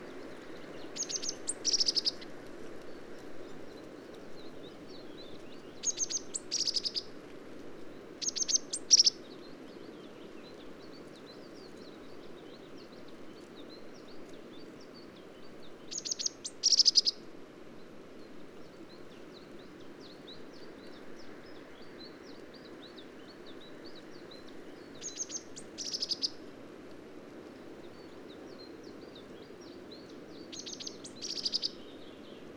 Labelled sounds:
Azure Tit (Cyanistes cyanus)
- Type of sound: song
- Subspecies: hyperrhiphaeus
- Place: Ulytau, Kazakhstan
- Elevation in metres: 713
- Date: 2011-04-29 10:30
- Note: same individual